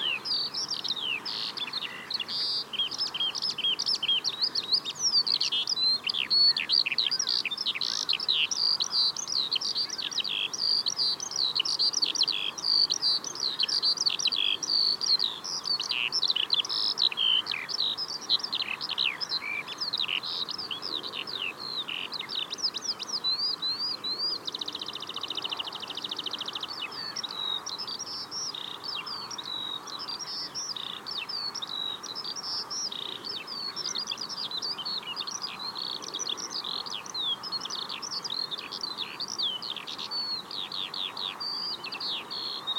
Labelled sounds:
Eurasian Skylark (Alauda arvensis)
- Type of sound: song